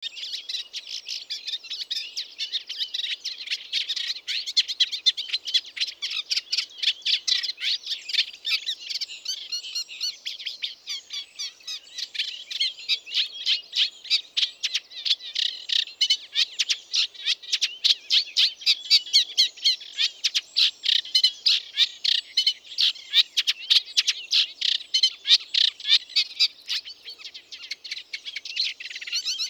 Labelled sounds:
Eurasian Reed Warbler (Acrocephalus scirpaceus)
- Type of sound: song
- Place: Cinqueux, Oise, Picardy, France
- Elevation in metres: 30
- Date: 1993-05-25 07:00